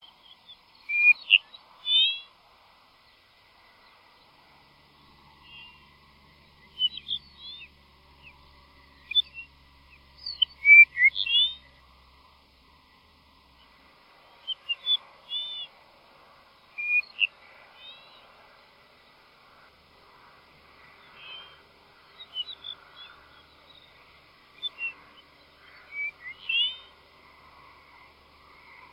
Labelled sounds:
Dupont's Lark (Chersophilus duponti)
- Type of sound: song
- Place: Ait Ayach, Khenifra Province, Meknes-Tafilalet, Morocco
- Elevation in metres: 1500
- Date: 2012-04-27 06:00